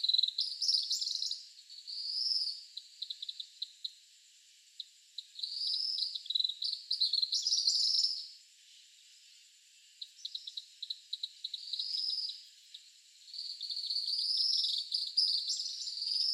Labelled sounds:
Tropical Kingbird (Tyrannus melancholicus)
- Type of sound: vesper calling